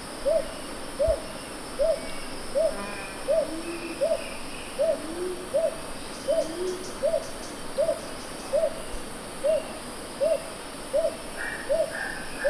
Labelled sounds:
Bronze Ground Dove (Pampusana beccarii)
- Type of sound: song